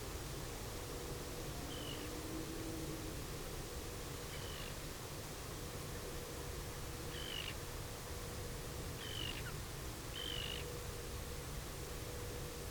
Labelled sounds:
Common Tern (Sterna hirundo)
- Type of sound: flight call, nocturnal flight call
- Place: Tjele, Viborg Municipality, Central Denmark Region, Denmark
- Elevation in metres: 10
- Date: 2022-08-25 01:30